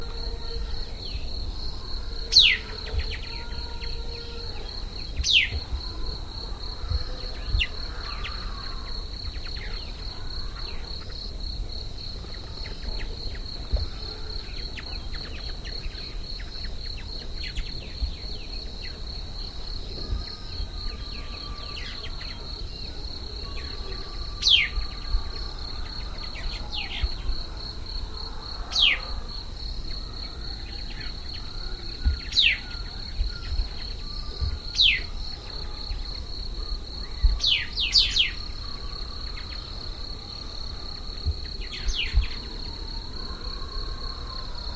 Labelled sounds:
White-browed Laughingthrush (Pterorhinus sannio)
- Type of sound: call
- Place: Hunan province, Yueyang, Yunxi, China
- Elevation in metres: 30
- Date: 2010-06-13